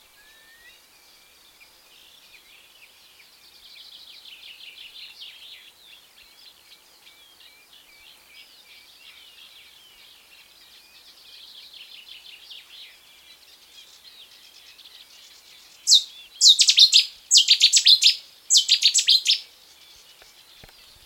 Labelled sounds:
Cetti's Warbler (Cettia cetti)
- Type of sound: song